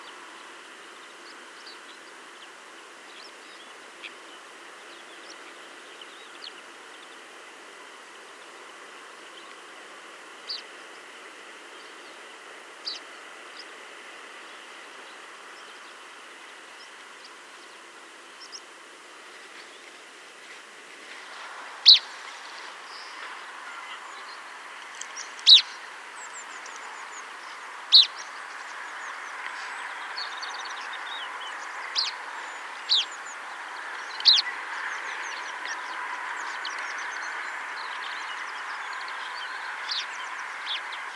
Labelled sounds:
Richard's Pipit (Anthus richardi)
- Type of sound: flight call, migrating bird
- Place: Cayeux-sur-Mer, Somme, Hauts-de-France, France
- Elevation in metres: 0
- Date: 2017-10-15 10:00